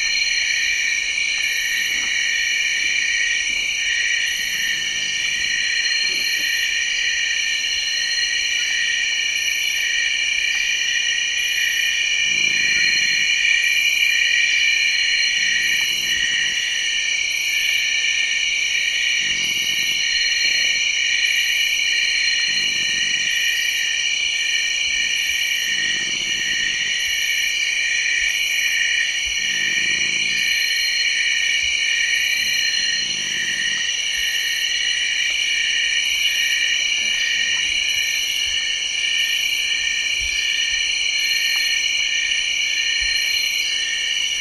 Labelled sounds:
Vermiculated Fishing Owl (Scotopelia bouvieri)
- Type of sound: song